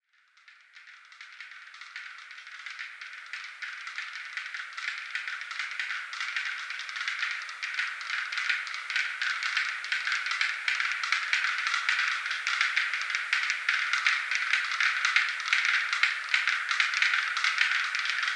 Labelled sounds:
Black-billed Capercaillie (Tetrao urogalloides)
- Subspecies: urogalloides
- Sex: male
- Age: adult
- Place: Gorkhi Terelj National Park, Mongolia
- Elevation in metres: 1500
- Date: 2023-05-05 06:00
- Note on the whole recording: Lekking birds. Location not accurate